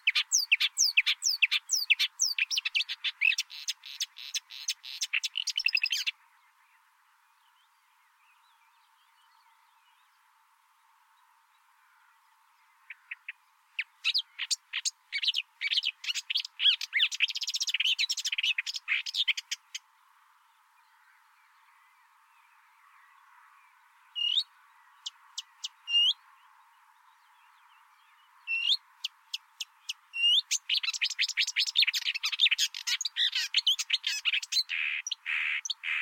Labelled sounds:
Marsh Warbler (Acrocephalus palustris)
- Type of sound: song